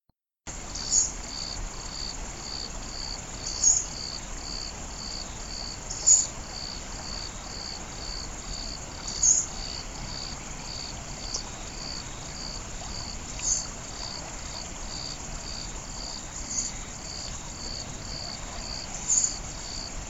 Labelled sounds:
Tawny Owl (Strix aluco)
- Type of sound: begging call
- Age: juvenile
- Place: Trissino, Provincia di Vicenza, Veneto, Italy
- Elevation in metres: 120
- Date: 2020-06-12 22:19